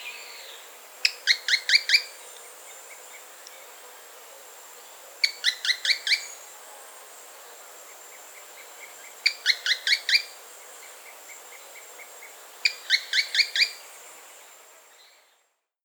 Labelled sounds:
Pearly-vented Tody-Tyrant (Hemitriccus margaritaceiventer)
- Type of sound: song
- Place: Mana Dulce, Cundinamarca, Colombia
- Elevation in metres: 380
- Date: 2020-06-14 09:00